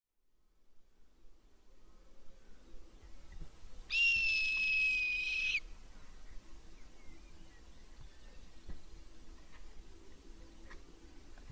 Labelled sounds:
Red Kite (Milvus milvus)
- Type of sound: call
- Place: Montegrosso, Haute-Corse, Corse, France
- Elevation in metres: 220
- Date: 2015-06-01 20:00